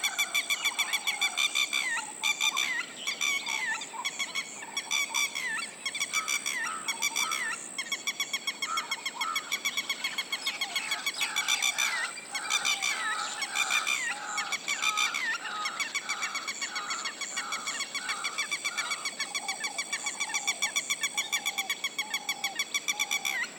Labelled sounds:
Red-wattled Lapwing (Vanellus indicus)
- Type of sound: call